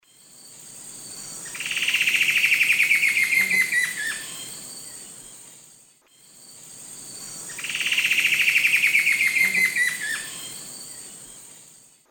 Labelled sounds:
Plain-brown Woodcreeper (Dendrocincla fuliginosa)
- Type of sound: song
- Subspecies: ridgwayi
- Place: Esmeraldas: Playa de Oro, village and vicinity, Río Santiago, Ecuador
- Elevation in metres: 80
- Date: 1997-08-15